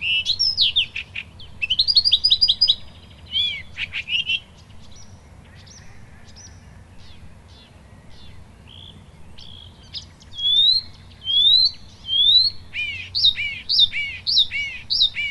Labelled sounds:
Blyth's Reed Warbler (Acrocephalus dumetorum)
- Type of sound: song